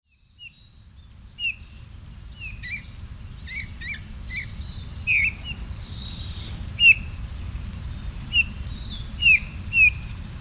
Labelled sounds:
Eurasian Bullfinch (Pyrrhula pyrrhula)
- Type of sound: call, subsong
- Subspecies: europaea
- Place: Lindholm Hoved, Ry, Skanderborg Municipality, Central Denmark Region, Denmark
- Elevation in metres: 30
- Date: 2022-03-19 16:30